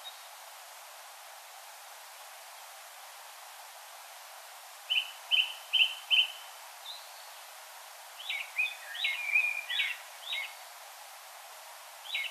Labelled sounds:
Song Thrush (Turdus philomelos)
- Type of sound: song